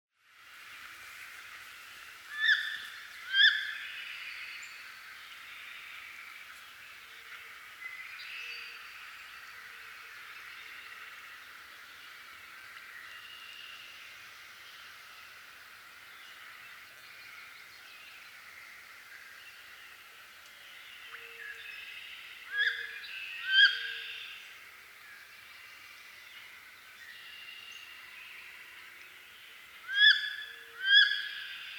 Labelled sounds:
Wood Duck (Aix sponsa)
- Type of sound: call, flight call
- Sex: female, male
- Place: Oxbow NWR, Massachusetts, United States
- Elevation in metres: 70
- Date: 2012-05-16 18:17
- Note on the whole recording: loud female call with male response later in recording, flight at 3:25